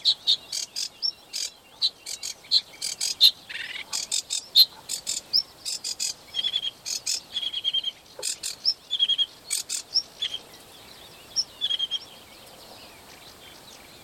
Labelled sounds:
Sedge Warbler (Acrocephalus schoenobaenus)
- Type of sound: song